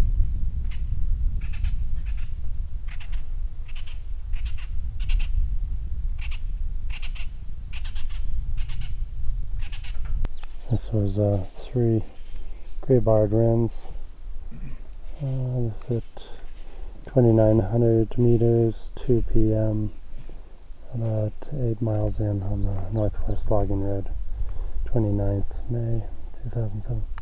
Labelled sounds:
Grey-barred Wren (Campylorhynchus megalopterus)